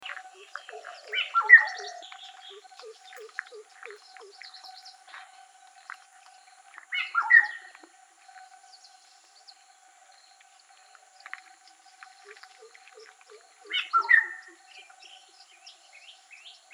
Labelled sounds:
Black-hooded Oriole (Oriolus xanthornus)
- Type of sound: call, song
- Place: Pale-Velsao, Goa, India
- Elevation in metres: 0
- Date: 2020-10-11 07:20